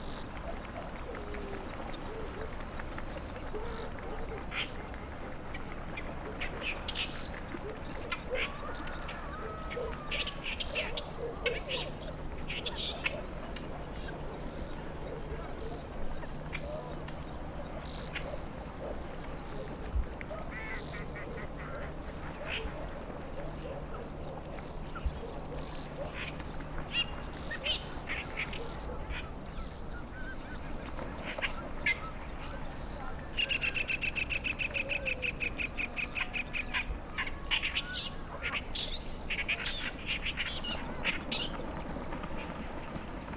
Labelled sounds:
Clamorous Reed Warbler (Acrocephalus stentoreus)